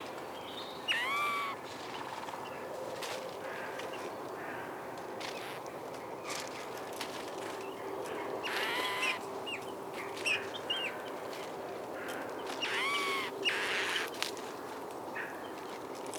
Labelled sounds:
Eurasian Bullfinch (Pyrrhula pyrrhula)
- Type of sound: call, aggression
- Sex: male
- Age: adult
- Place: Bolam, Northumberland, England, United Kingdom
- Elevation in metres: 130
- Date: 1994-02-19 08:00
- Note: close threat call to feeding conspecific